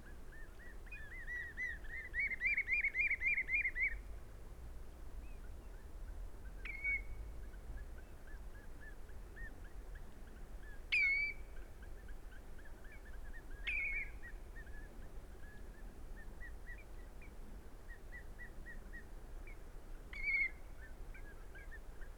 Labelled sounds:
Common Redshank (Tringa totanus)
- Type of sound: call